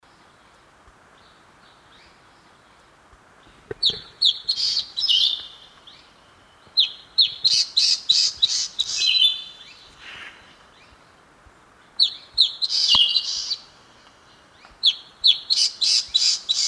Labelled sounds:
Streak-headed Antbird (Drymophila striaticeps)
- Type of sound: call, song
- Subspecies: striaticeps
- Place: Cabañas San Isidro, Cosanga, Napo, Ecuador
- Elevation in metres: 2100
- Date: 2019-03-25 08:00